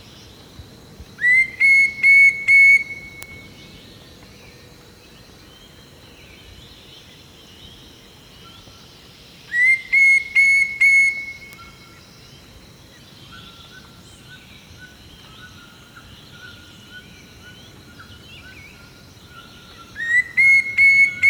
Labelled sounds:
Ringed Woodpecker (Celeus torquatus)
- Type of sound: song